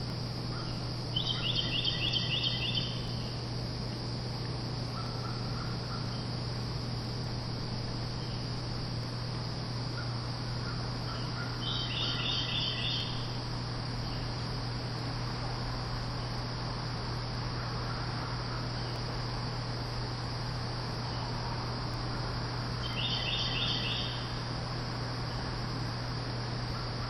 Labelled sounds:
Carolina Wren (Thryothorus ludovicianus)
- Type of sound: song